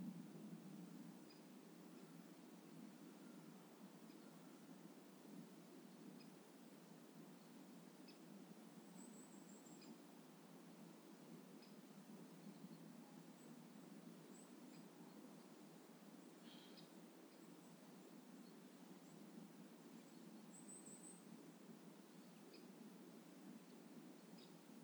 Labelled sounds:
Goldcrest (Regulus regulus)
- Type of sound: call